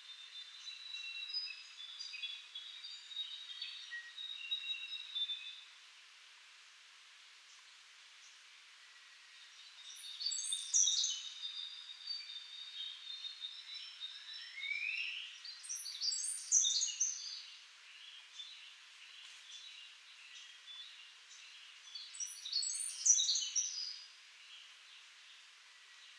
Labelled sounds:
Rufous-browed Wren (Troglodytes rufociliatus)
- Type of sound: song